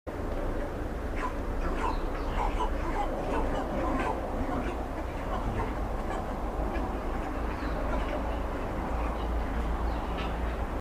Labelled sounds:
Northern Bald Ibis (Geronticus eremita)
- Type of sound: call
- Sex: female, male
- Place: frontera, cádiz, andalucía, Spain
- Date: 2017-03-01